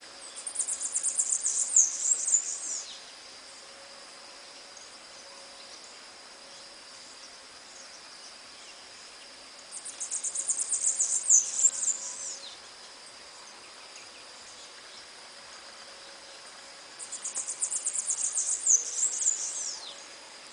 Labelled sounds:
Bananaquit (Coereba flaveola)
- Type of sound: song
- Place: Doutor Pedrinho, Santa Catarina, Brazil
- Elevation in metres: 600
- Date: 2012-09-15 17:02